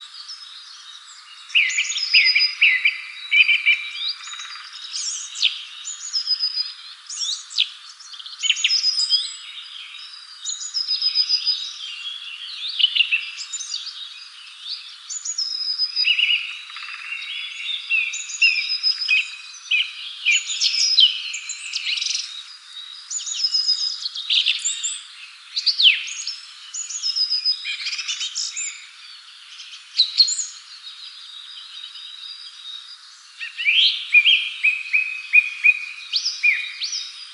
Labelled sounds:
Song Thrush (Turdus philomelos)
- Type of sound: song
- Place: Siebentischwald, Augsburg, Bavarian Swabia, Bavaria, Germany
- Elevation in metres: 500
- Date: 2011-04-16